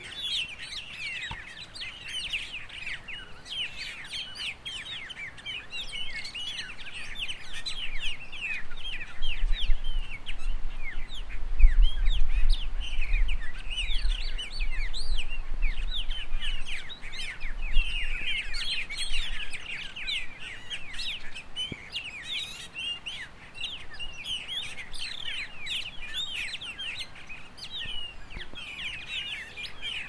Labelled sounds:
Chopi Blackbird (Gnorimopsar chopi)
- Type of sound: song
- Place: Itaoca, Alagoa, Minas Gerais, Brazil
- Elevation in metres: 1200
- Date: 2015-06-24 09:30
- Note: Around 10 black birds perched on a tree singing in the rain. I wonder if they were Gnorimopsar chopi?